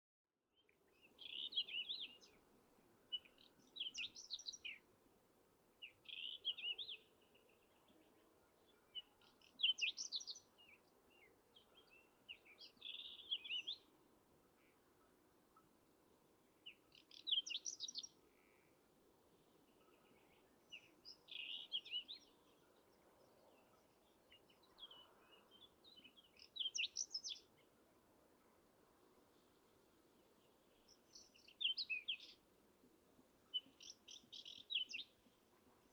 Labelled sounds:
Whinchat (Saxicola rubetra)
- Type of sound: song
- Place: Nes, Ringsaker, County of Hedmark, Norway
- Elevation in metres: 260
- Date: 2018-06-06 12:40